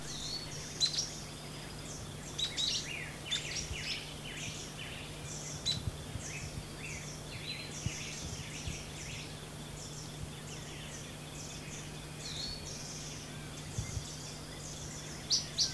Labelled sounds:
'Fuscous Flycatcher sp.nov.' (Cnemotriccus sp)
- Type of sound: dawn song
- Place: Río Cedruni, Cotapata NP, La Paz, Bolivia
- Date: 1999-09-26 06:31
- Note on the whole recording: Two birds in mid-level of degraded Yungas forest. Digitized cassette recording; digitizing somehow added an unfortunate background hum